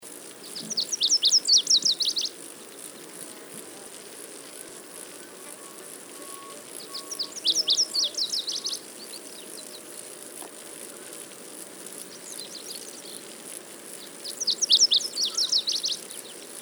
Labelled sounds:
Lazuli Bunting (Passerina amoena)
- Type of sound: song
- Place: Pine Flat Rd, Sonoma County, California, United States
- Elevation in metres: 800
- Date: 2021-05-11 08:39